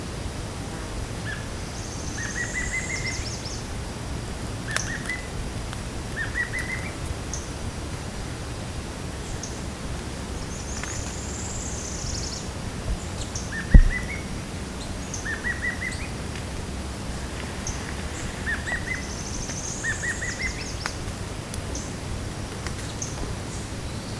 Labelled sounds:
Plain Antvireo (Dysithamnus mentalis)
- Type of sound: call, subsong
- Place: PP Urugua-i, Misiones, Argentina
- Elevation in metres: 320
- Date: 2019-04-03 10:30